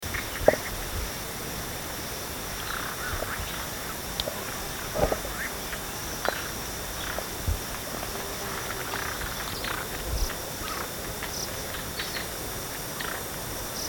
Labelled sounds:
Ashy-headed Laughingthrush (Argya cinereifrons)
- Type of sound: call
- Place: Sinharaja Forest Reserve, Sri Lanka
- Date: 1996-07-09
- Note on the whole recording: calls of flock